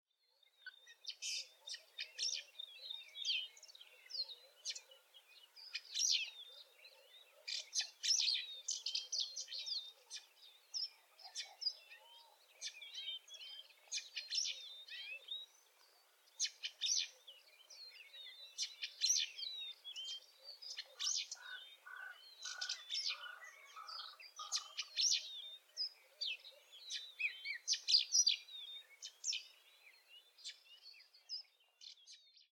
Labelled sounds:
Violet-eared Waxbill (Granatina granatina)
- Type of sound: call
- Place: JB Marks Local Municipality (near Buffelsvallei), Southern DC, North West, South Africa
- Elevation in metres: 1500
- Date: 2022-03-27 06:00